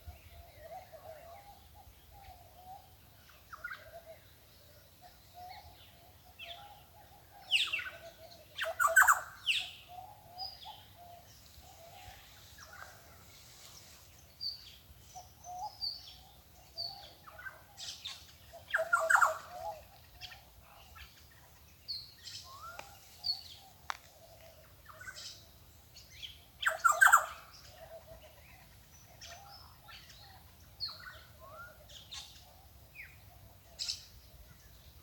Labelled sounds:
Australasian Figbird (Sphecotheres vieilloti)
- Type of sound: song